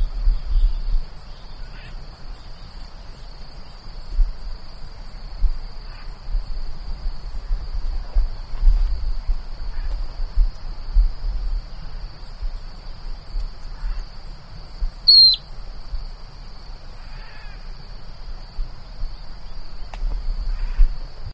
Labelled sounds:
Rufous Casiornis (Casiornis rufus)
- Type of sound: call